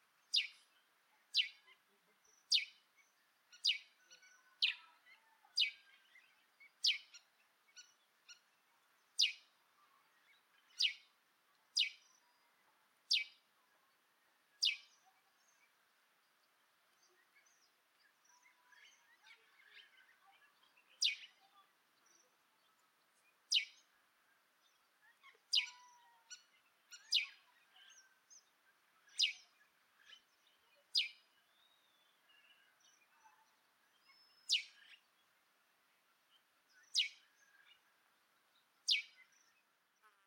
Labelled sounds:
Northern Grey-headed Sparrow (Passer griseus)
- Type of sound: song